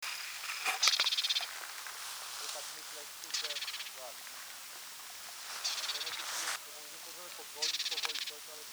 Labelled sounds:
Asian Desert Warbler (Curruca nana)
- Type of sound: call
- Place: Muntasar oasis, Oman
- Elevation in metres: 130
- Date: 2018-02-01 13:00